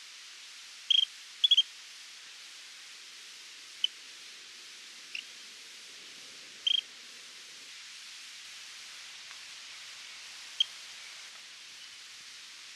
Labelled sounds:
Hangnest Tody-Tyrant (Hemitriccus nidipendulus)